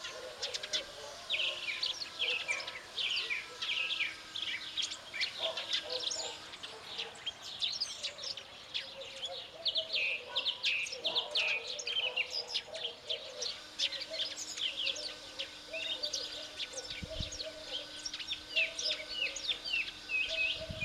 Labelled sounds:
Song Thrush (Turdus philomelos)
- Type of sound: song